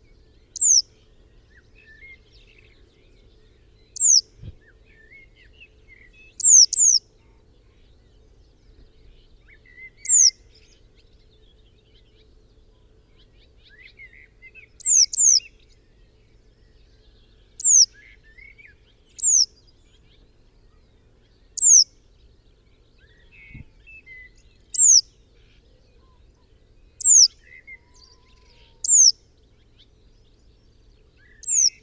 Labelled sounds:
Western Yellow Wagtail (Motacilla flava)